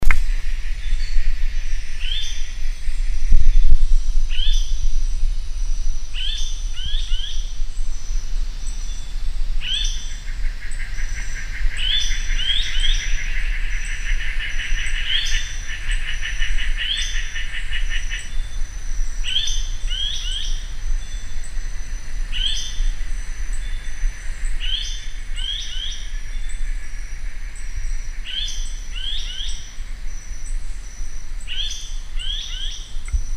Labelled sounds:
Buff-vented Bulbul (Iole crypta)
- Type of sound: call
- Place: Khao Pra - Bang Khram Wildlife Sanctuary, Tambon Khlong Thom Nuea, Amphoe Khlong Thom, Chang Wat Krabi, Thailand
- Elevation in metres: 50
- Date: 2013-08-09 17:00